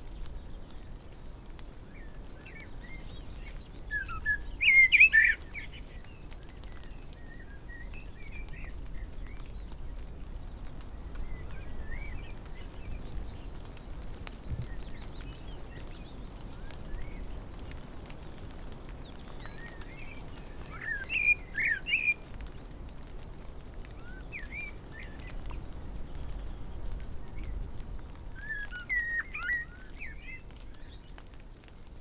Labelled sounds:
Common Blackbird (Turdus merula)
- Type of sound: song